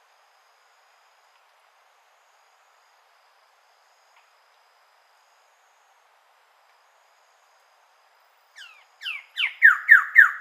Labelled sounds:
Wilson's Bird-of-paradise (Diphyllodes respublica)
- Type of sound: song